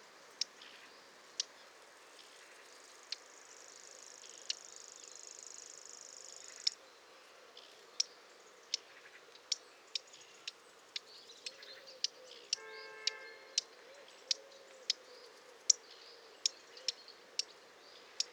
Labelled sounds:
Common Grasshopper Warbler (Locustella naevia)